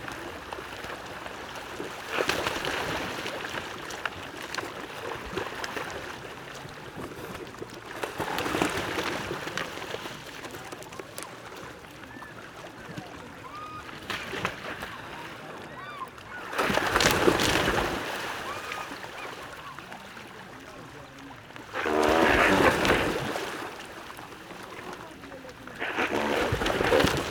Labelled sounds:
Great White Pelican (Pelecanus onocrotalus)
- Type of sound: call